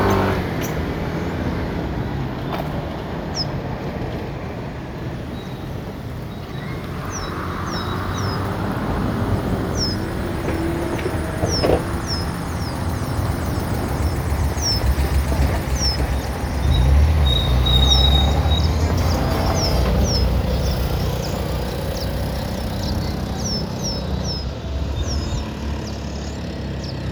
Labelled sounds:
Blue-and-white Swallow (Pygochelidon cyanoleuca)
- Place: Barrio Altos de Capri, Colombia
- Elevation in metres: 2100
- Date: 2023-11-24 07:58
- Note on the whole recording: Temperatura atmosférica 17°C, cielo medianamente nublado, tres individuos observados